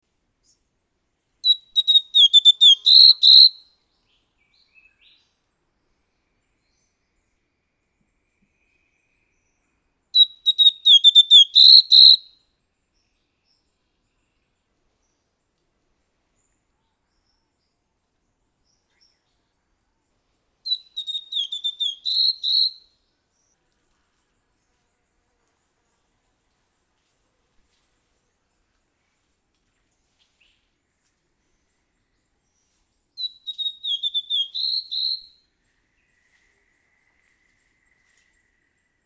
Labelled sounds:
Rose Robin (Petroica rosea)
- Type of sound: song
- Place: O'Reilly's Rainforest Retreat, Lamington National Park, Queensland, Australia
- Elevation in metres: 900
- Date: 2016-01-04 07:50
- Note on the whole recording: songs in response to playback from a neighboring bird to XC329751